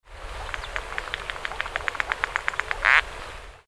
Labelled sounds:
Wren-like Rushbird (Phleocryptes melanops)
- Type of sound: song
- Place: La Verdosa, 25 de Mayo, Buenos Aires, Argentina
- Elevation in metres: 25
- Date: 2001-10-20